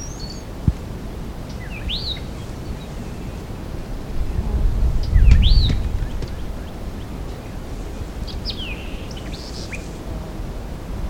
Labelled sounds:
White-eyed Vireo (Vireo griseus)
- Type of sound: song